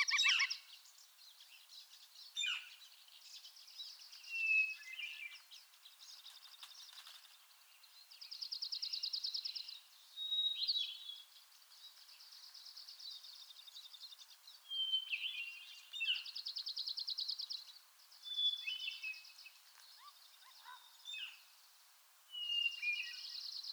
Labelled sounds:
Hermit Thrush (Catharus guttatus)
- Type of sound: song